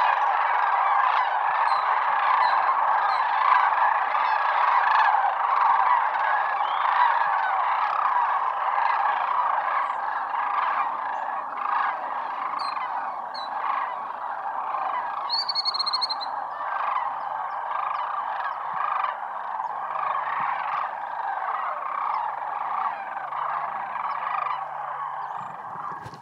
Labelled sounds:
Sandhill Crane (Antigone canadensis)
- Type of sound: call